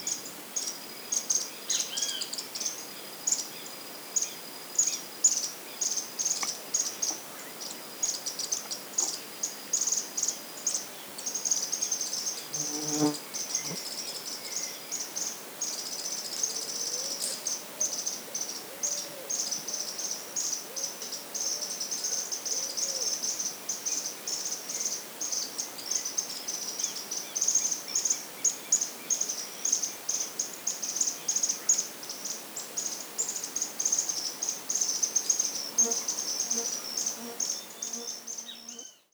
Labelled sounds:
Araucaria Tit-Spinetail (Leptasthenura setaria)
- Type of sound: call
- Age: adult
- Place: Parque Estadual Lago Azul, Campo Mourão, Paraná, Brazil
- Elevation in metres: 650
- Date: 2022-02-16 09:30